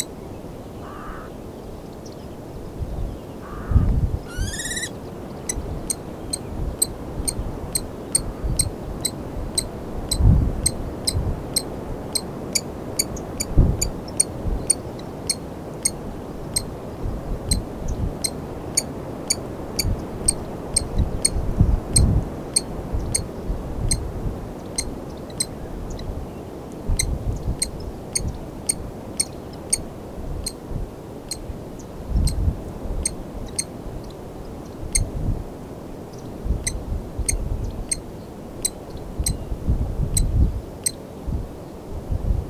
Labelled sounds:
Common Kestrel (Falco tinnunculus)